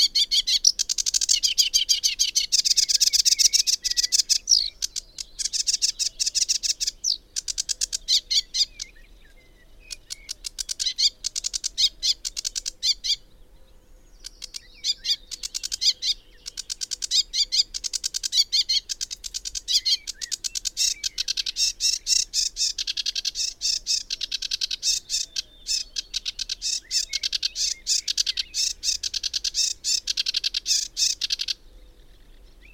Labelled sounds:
Sedge Warbler (Acrocephalus schoenobaenus)
- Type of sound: song